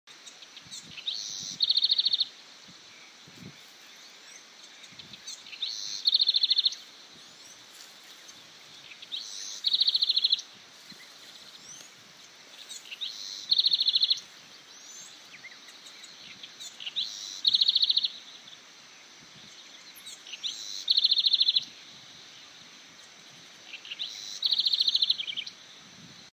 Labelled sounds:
House Wren (Troglodytes aedon)
- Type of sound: song
- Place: Refugio Los Volcanes, Santa Cruz, Bolivia
- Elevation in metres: 1100
- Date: 2015-11-18 06:00